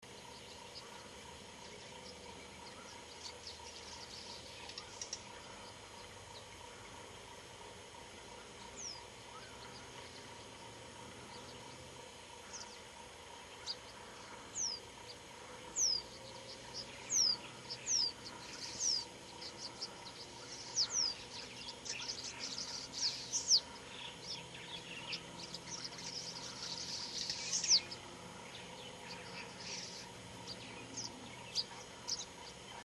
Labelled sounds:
Blue-and-white Swallow (Pygochelidon cyanoleuca)
- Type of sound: call, song
- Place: Mina Valencia, Lavalleja, Uruguay
- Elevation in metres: 00
- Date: 2006-10-22 7:30